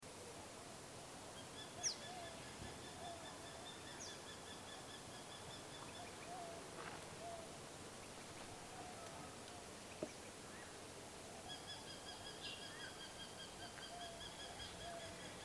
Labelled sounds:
Brown Goshawk (Accipiter fasciatus)
- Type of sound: call, cars in the distance, my foot crunching on a gravel path
- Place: Tiwi, City of Darwin, Northern Territory, Australia
- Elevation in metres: 10
- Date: 2022-06-11 08:00